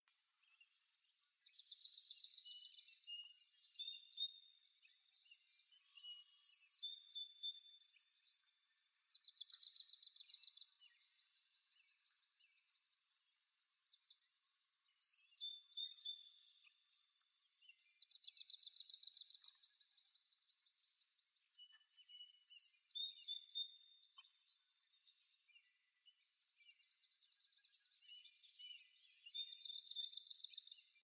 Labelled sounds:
Swamp Sparrow (Melospiza georgiana)
- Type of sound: song
- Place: Harmony (near Ashville), Chautauqua County, New York, United States
- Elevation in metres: 440
- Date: 2019-05-15 09:30